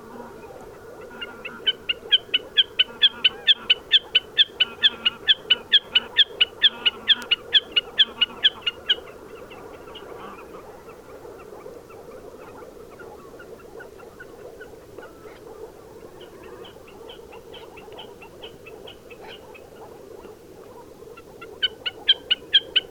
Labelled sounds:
Common Snipe (Gallinago gallinago)
- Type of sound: song